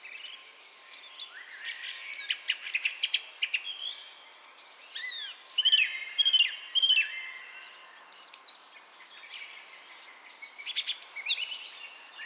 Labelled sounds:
Song Thrush (Turdus philomelos)
- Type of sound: song